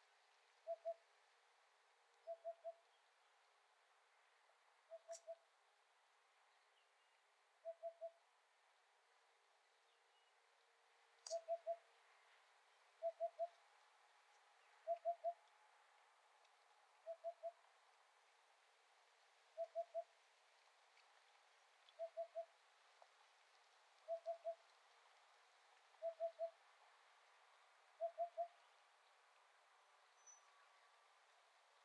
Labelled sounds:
Eurasian Hoopoe (Upupa epops)
- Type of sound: song